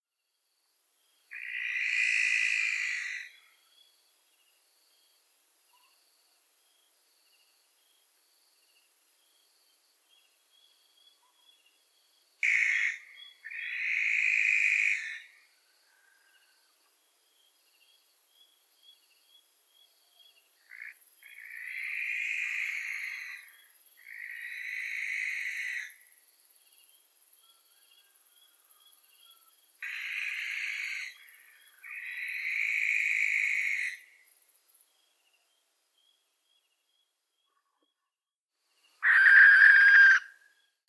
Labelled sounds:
Western Barn Owl (Tyto alba)
- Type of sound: call, fowl
- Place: City of Matlosana (near Hartbeesfontein), Southern DC, North West, South Africa
- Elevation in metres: 1400
- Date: 2022-03-12 04:30